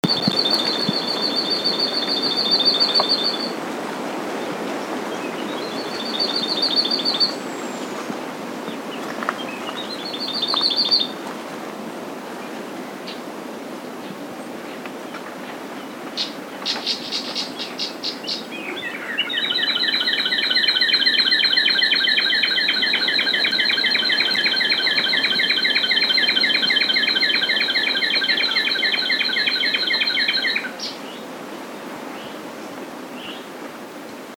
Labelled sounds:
Rufous Wren (Cinnycerthia unirufa)
- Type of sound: call, song
- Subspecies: unibrunnea
- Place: Zamora-Chinchipe: Reserva Tapichalaca, Ecuador
- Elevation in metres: 2640
- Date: 2023-11-01 06:22